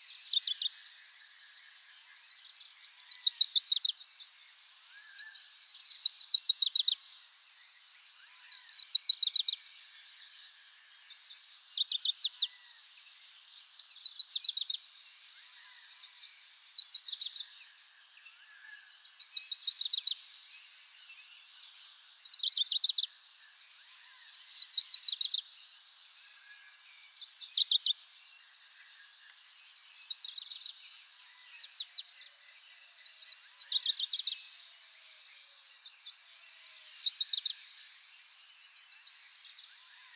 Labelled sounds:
Lucy's Warbler (Leiothlypis luciae)